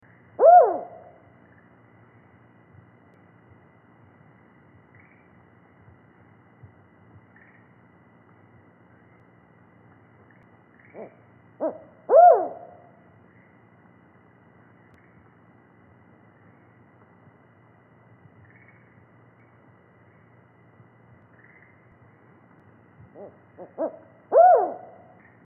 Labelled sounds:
Black-and-white Owl (Strix nigrolineata)
- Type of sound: call
- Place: Cerro Chucanti, Darien Province, Panama
- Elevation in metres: 900
- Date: 2005-06-16
- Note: single adult